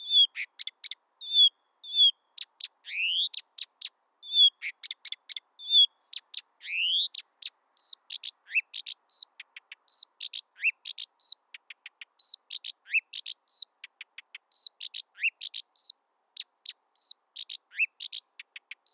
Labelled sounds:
Blyth's Reed Warbler (Acrocephalus dumetorum)
- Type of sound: song